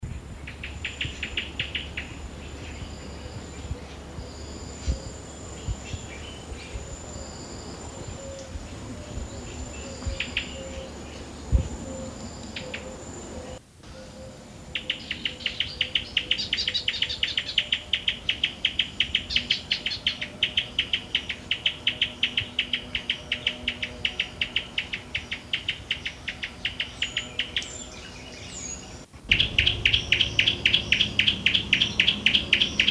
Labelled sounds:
Yellow-breasted Apalis (Apalis flavida)
- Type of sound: call
- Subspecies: caniceps
- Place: Abuko Nature Reserve, Gambia
- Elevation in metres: 15